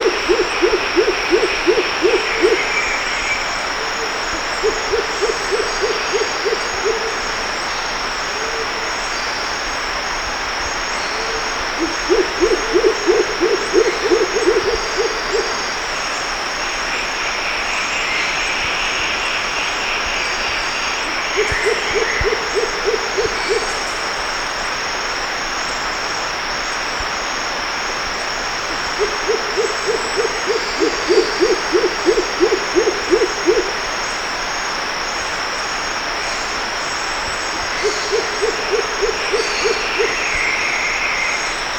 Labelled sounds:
Sula Fruit Dove (Ptilinopus mangoliensis)
- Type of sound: call
- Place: North Taliabu, Kepulauan Sula, North Maluku, Indonesia
- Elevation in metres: 500
- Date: 2013-12-12 12:00